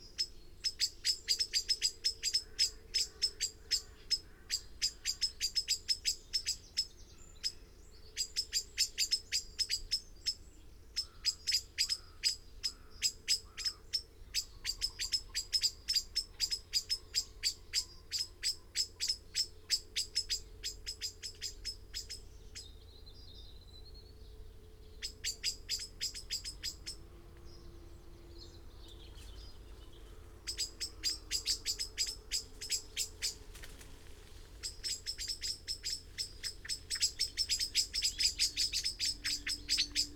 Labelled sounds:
Common Blackbird (Turdus merula)